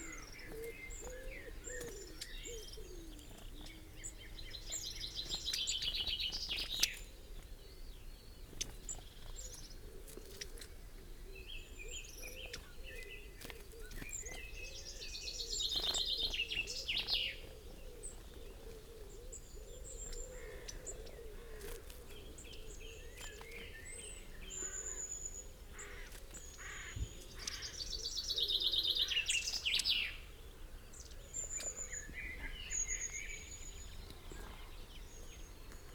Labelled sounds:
Long-tailed Tit (Aegithalos caudatus)
- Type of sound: call